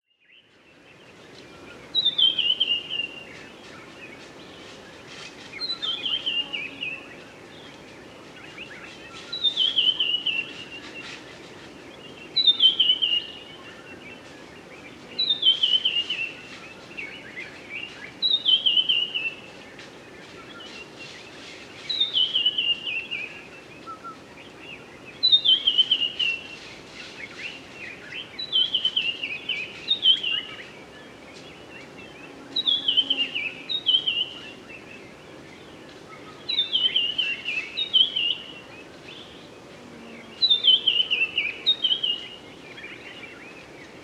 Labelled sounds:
White-browed Scrub Robin (Cercotrichas leucophrys)
- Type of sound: song
- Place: Makhado Local Municipality (near Louis Trichardt), Vhembe District Municipality, Limpopo, South Africa
- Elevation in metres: 1100
- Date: 2023-09-02 06:00